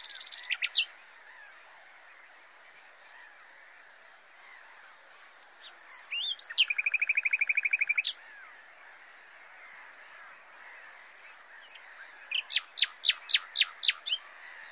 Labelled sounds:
Common Nightingale (Luscinia megarhynchos)
- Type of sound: song